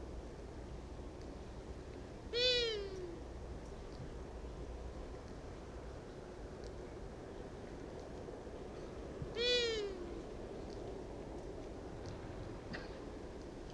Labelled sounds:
Long-eared Owl (Asio otus)
- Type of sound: song